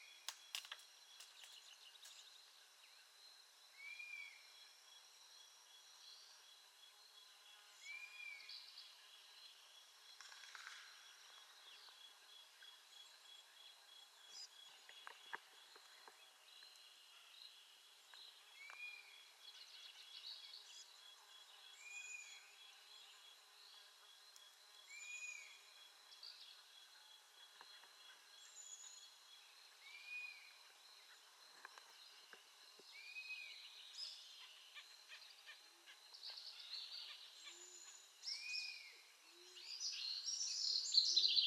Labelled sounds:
House Wren (Troglodytes aedon)
- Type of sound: song